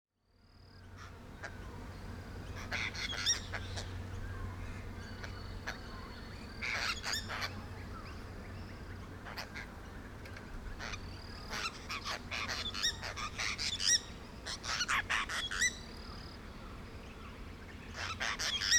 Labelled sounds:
Apostlebird (Struthidea cinerea)
- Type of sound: call
- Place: Bimbi, New South Wales, Australia
- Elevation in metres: 480
- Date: 2021-10-09 09:30